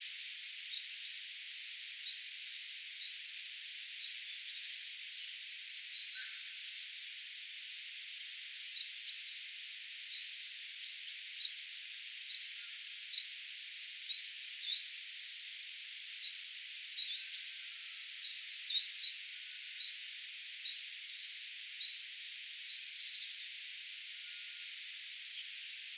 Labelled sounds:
Common Chaffinch (Fringilla coelebs)
- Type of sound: alarm call, call
- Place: East of awo-Senioren Haunstetten - near Augsburg, Germany
- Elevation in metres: 500
- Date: 2015-06-12 12:00
- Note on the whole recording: in mixed forest --- sound was trapped